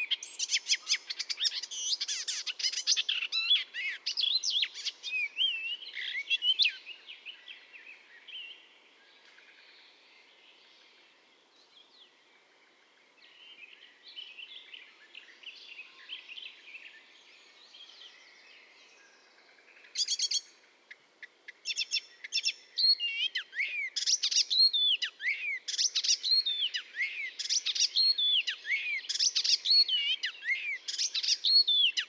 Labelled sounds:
Icterine Warbler (Hippolais icterina)